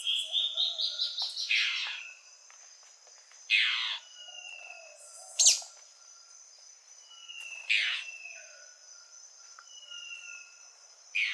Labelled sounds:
Dusky-throated Antshrike (Thamnomanes ardesiacus)